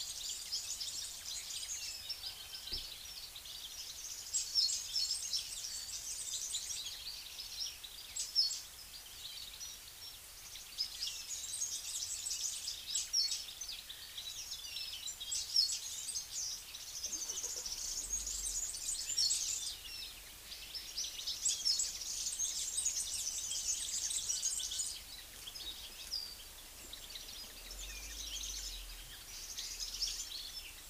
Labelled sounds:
European Serin (Serinus serinus)
- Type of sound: song